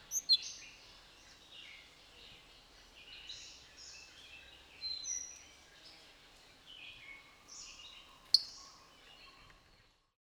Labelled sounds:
Tickell's Blue Flycatcher (Cyornis tickelliae)
- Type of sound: song